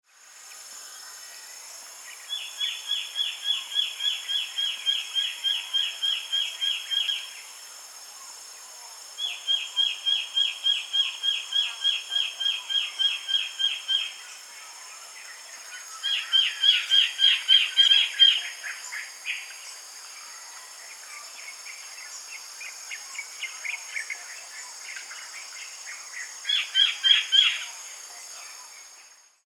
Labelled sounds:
Rwenzori Apalis (Oreolais ruwenzorii)
- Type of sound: song
- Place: School Trail, Ruhija, Bwindi Impenetrable Forest, Uganda
- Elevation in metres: 2300
- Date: 2015-02-26 15:50